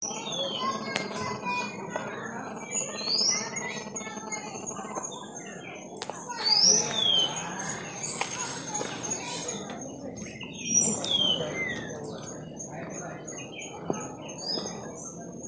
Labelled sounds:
White-bellied Blue Flycatcher (Cyornis pallidipes)
- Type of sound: song
- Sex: male
- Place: Lingamala Falls, Mahabaleshwar, Satara, Maharashtra, India
- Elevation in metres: 1200
- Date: 2018-06-02 15:30